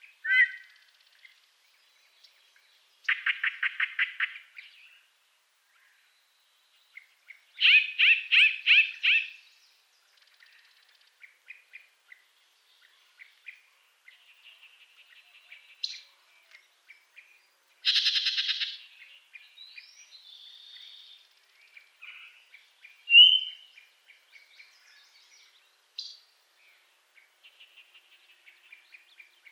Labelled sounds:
Yellow-breasted Chat (Icteria virens)
- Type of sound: song